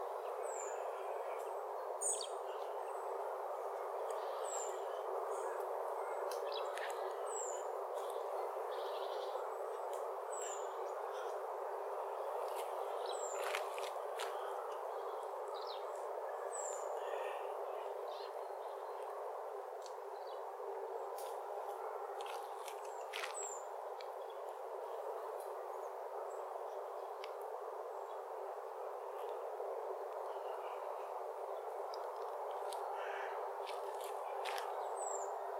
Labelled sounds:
Common Blackbird (Turdus merula)
- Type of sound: call, subsong
- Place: Bobingen / Schwettinger -in Bayern, Germany
- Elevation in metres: 516
- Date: 2018-10-15